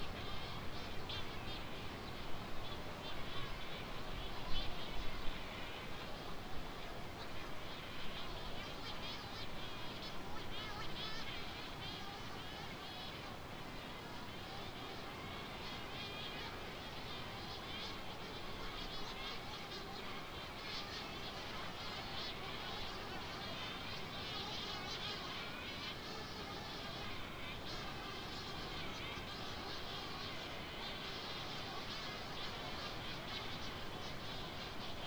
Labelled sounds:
Cory's Shearwater (Calonectris borealis)